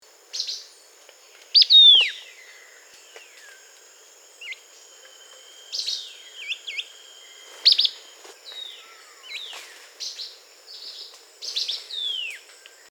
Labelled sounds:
Dot-backed Antbird (Hylophylax punctulatus)
- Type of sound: call
- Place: Cristalino Jungle Lodge, MT, Brazil
- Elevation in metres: 250
- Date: 2009-09-22 07:20
- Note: three different call types in this cut